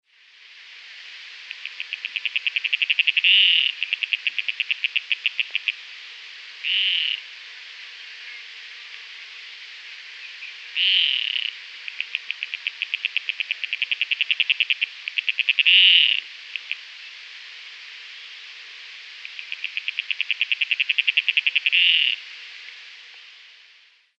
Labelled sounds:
Rufous-tailed Plantcutter (Phytotoma rara)
- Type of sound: song
- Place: PN Lago Puelo, Chubut, Argentina